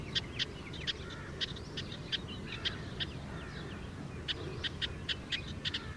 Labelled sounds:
Plain Leaf Warbler (Phylloscopus neglectus)
- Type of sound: call
- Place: Khatmat Milalah, Oman
- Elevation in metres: 50
- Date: 2010-01-05 07:14